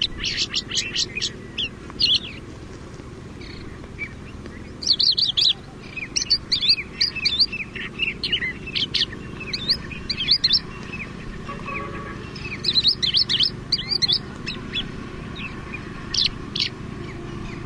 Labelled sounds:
Sykes's Lark (Galerida deva)
- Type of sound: song